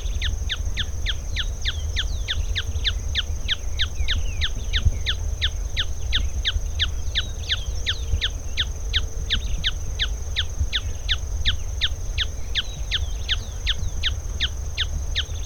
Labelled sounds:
Planalto Tapaculo (Scytalopus pachecoi)
- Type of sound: song
- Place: Honório Serpa, Paraná, Brazil
- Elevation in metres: 950
- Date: 2021-11-25 15:50
- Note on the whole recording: A ave vocalizou a primera vez, não reconheci naquele momento, gravei parte do canto e reproduzi com o próprio gravador para ver se conseguia uma aproximação. Ela respondeu algum tempo depois, mais próxima, preparei o microfone e o gravador pra captar a vocalização completa. Gravei a uma distância aproximada de uns 5 metros da ave, mas não consegui contato visual devido à vegetação herbácea e arbustiva densa, à beira de uma mata ciliar